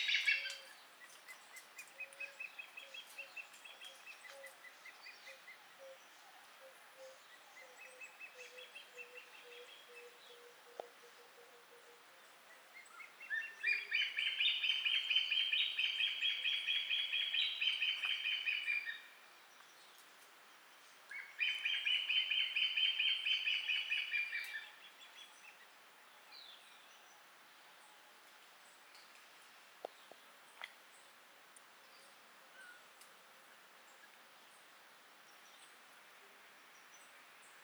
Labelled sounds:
African Pied Hornbill (Lophoceros fasciatus)
- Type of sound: call